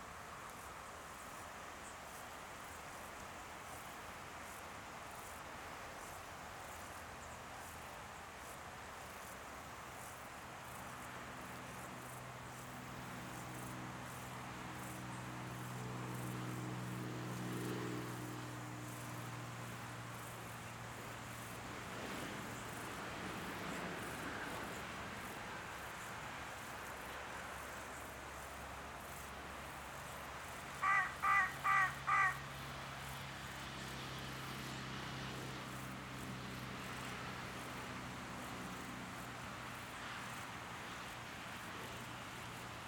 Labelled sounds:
Carrion Crow (Corvus corone)
- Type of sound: call